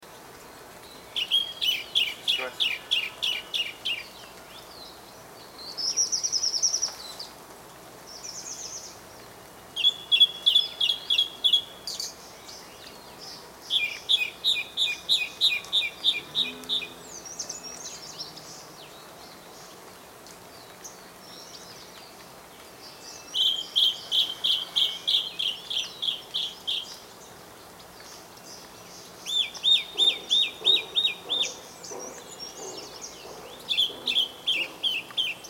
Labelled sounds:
Zappey's Flycatcher (Cyanoptila cumatilis)
- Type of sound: song
- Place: hill park above Pingwu, Sichuan, China
- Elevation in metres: 1400
- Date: 2014-07-20 08:35
- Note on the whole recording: Male perched high up (at about 3/4th of the tree) in a deciduous tree next to the road. Very misty weather after a light rainshower. Song reminded me of a (European) Song Thrush. Recorded with internal microphone of Edirol R09-HR